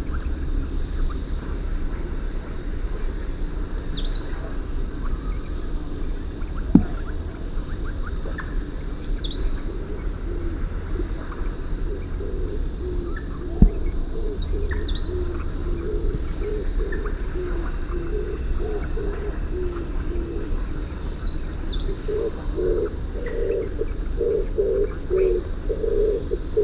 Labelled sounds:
Oriental Turtle Dove (Streptopelia orientalis)
- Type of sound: song